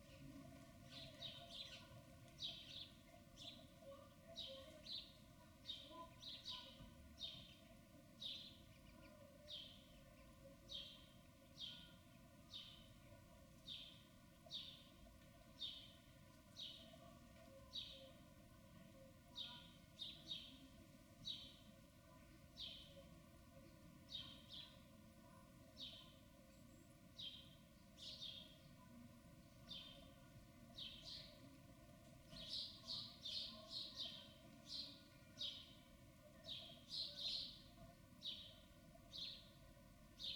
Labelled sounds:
House Sparrow (Passer domesticus)